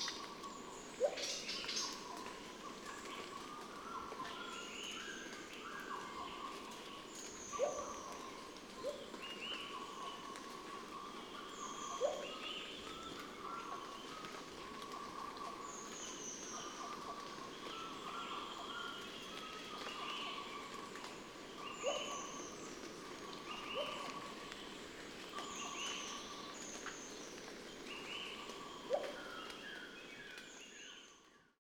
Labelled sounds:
Pitta-like Ground Roller (Atelornis pittoides)
- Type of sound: song